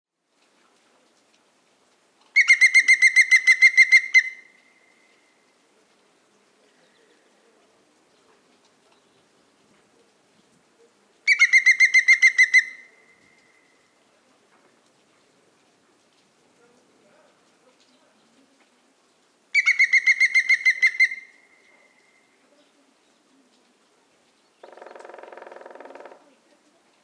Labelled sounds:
Levaillant's Woodpecker (Picus vaillantii)
- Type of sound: song
- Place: Oukaimeden, Morocco
- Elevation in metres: 2600
- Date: 2014-03-13 17:00